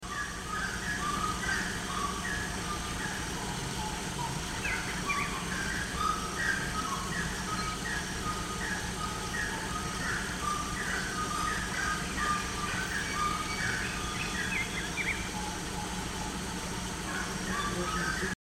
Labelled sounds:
Grey-cowled Wood Rail (Aramides cajaneus)
- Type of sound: call
- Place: Cano Abujene - Delta Amacuro, Venezuela
- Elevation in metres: 20
- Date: 2013-01-07 07:00